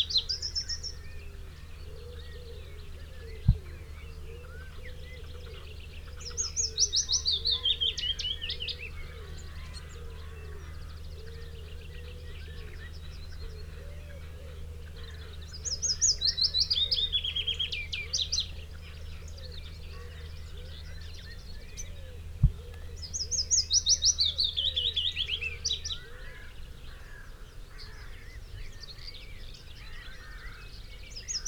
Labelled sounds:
Willow Warbler (Phylloscopus trochilus)
- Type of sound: song